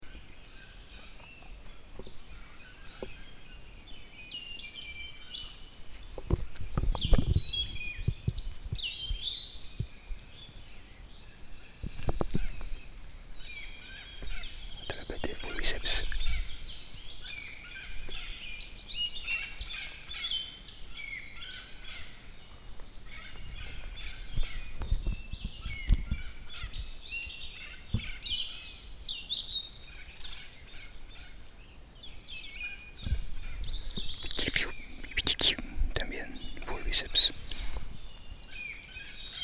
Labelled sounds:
Fulvous-headed Brushfinch (Atlapetes fulviceps)
- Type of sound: call, song
- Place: Alto del Monolito, PN Calilegua, Jujuy, Argentina
- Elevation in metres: 1900
- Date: 2013-01-25 11:00